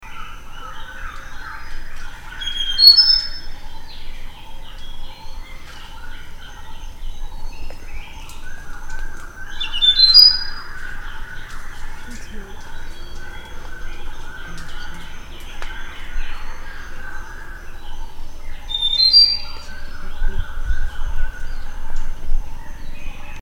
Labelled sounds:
Yellow-bellied Warbler (Abroscopus superciliaris)
- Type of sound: call
- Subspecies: superciliaris
- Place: Cambodia Seima Biodiversity Conservation Area - trails behind HQ, Cambodia
- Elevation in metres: 140
- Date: 2012-04-17 05:55